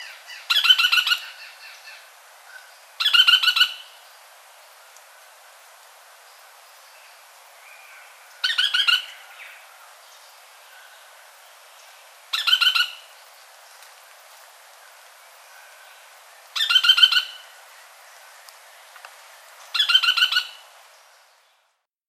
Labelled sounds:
White-eyed Foliage-gleaner (Automolus leucophthalmus)
- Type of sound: call
- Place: Reserva Ecológica de Guapi Açu (REGUA), RJ, Brazil
- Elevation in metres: 30
- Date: 2015-08-20 09:30